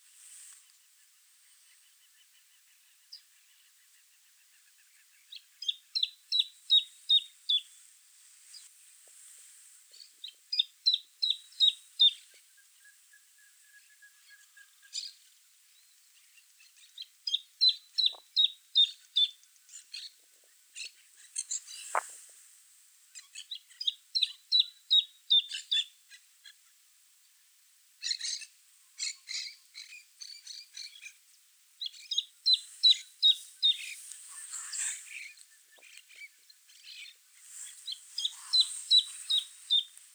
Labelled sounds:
Freckle-breasted Thornbird (Phacellodomus striaticollis)
- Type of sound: song